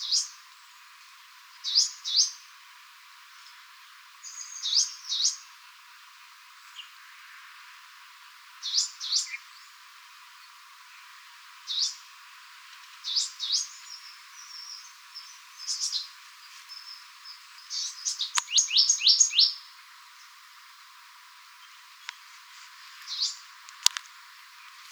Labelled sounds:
Purple Sunbird (Cinnyris asiaticus)